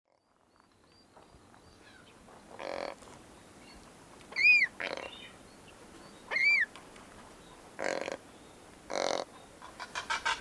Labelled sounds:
Swallow-tailed Gull (Creagrus furcatus)
- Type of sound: song
- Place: Isla Genovesa, Galapagos, Ecuador
- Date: 2007-06-22